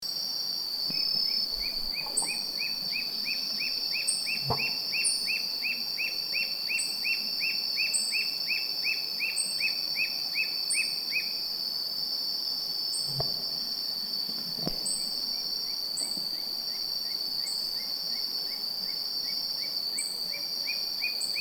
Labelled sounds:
Rusty-breasted Nunlet (Nonnula rubecula)
- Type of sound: song
- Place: Três Lagoas, Mato Grosso do Sul, Brazil
- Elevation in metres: 320
- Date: 2013-03-22 06:30
- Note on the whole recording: FNJV 29727 - Acervo Casa da Floresta